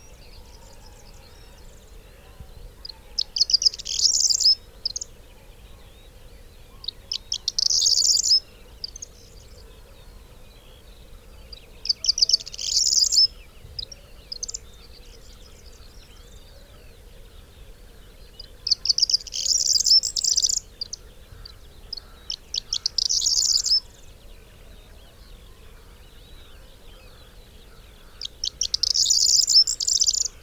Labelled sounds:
Corn Bunting (Emberiza calandra)
- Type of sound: song